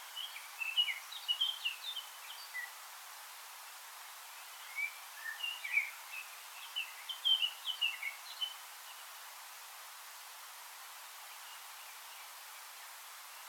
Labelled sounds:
Eurasian Blackcap (Sylvia atricapilla)
- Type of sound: song